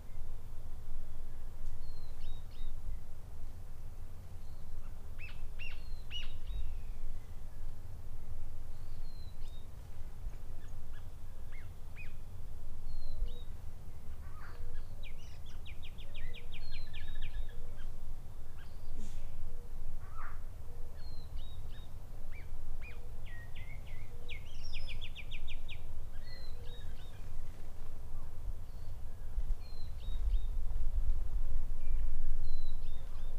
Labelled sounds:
White-winged Becard (Pachyramphus polychopterus)
- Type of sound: song